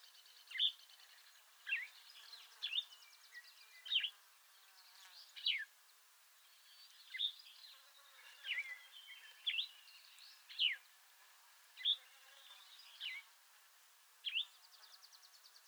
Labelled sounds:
Grey Vireo (Vireo vicinior)
- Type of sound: song